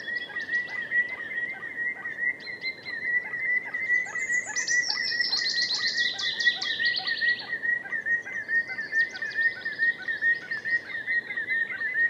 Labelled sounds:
Common Greenshank (Tringa nebularia)
- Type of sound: song